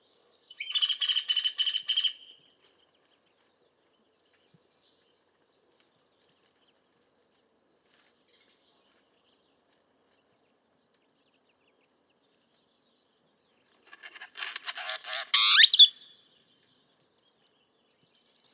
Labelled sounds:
Great-tailed Grackle (Quiscalus mexicanus)